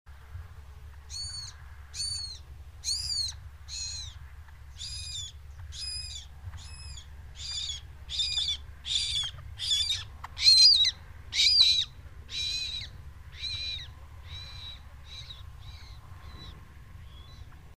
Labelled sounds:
Montagu's Harrier (Circus pygargus)
- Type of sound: call
- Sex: female, male
- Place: Sierra Norte de Sevilla (near Gerena), Sevilla, Andalucía, Spain
- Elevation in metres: 60
- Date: 2017-04-06